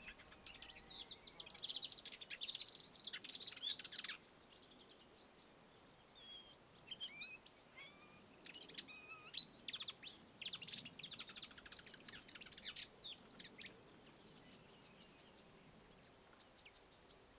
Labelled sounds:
Eastern Subalpine Warbler (Curruca cantillans)
- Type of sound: song